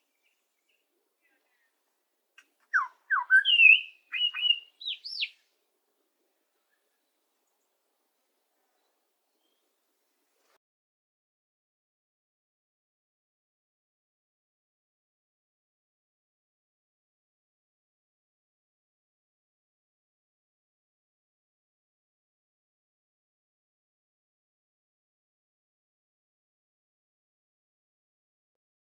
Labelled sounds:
Grey Shrikethrush (Colluricincla harmonica)
- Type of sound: song